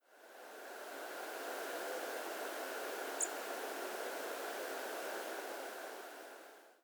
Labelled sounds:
Song Thrush (Turdus philomelos)
- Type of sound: flight call
- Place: Tychy Hetmańska (near Tychy), Tychy, śląskie, Poland
- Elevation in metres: 260
- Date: 2019-09-21 00:36